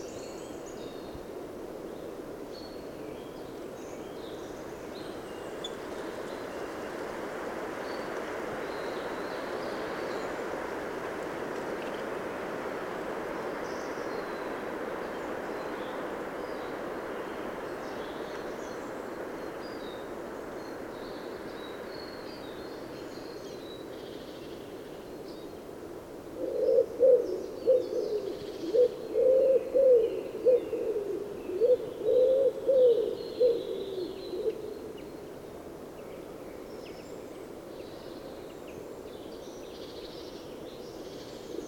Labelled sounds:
Common Wood Pigeon (Columba palumbus)
- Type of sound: song